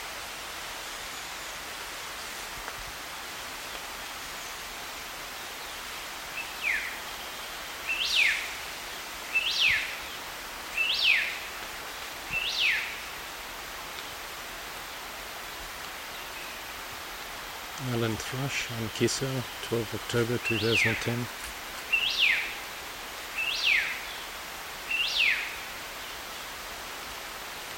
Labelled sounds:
Island Monarch (Monarcha cinerascens)
- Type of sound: song